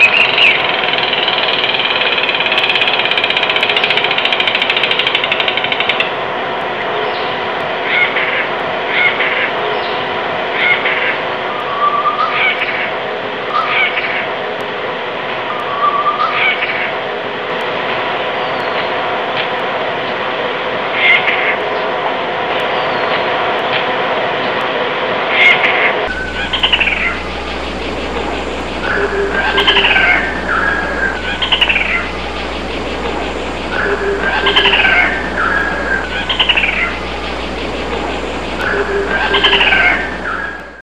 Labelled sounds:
Squirrel Cuckoo (Piaya cayana)
- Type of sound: call